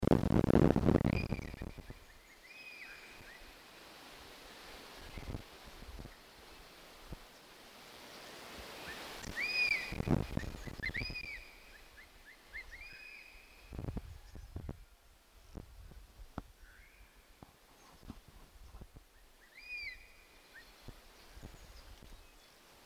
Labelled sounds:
Black Hawk-Eagle (Spizaetus tyrannus)
- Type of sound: flight call
- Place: Finca Bella Vista, Esteli, Nicaragua
- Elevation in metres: 1100
- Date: 2014-07-15 11:00